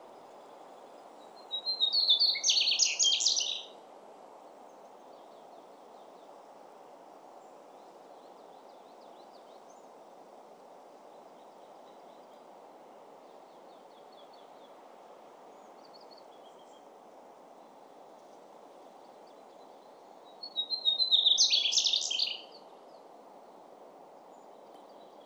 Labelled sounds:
Mugimaki Flycatcher (Ficedula mugimaki)
- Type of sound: song
- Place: Mirnoye, Turukhansky District, Krasnoyarsk Krai, Russian Federation
- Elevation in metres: 20
- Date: 2017-06-10 07:00